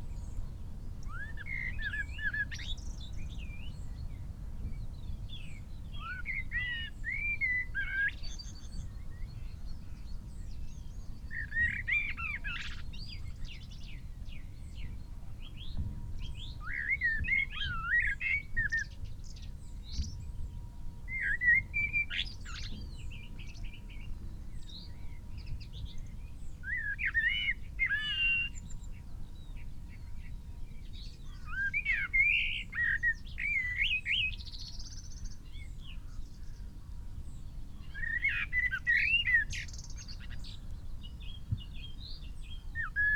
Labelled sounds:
Common Blackbird (Turdus merula)
- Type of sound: song